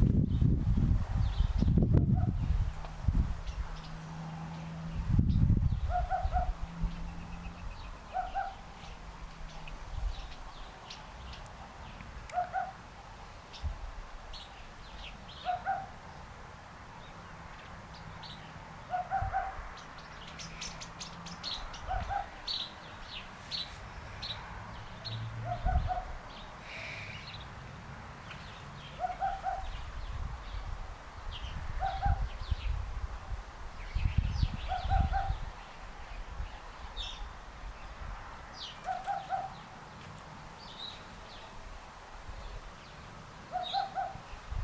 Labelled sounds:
African Hoopoe (Upupa africana)
- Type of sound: call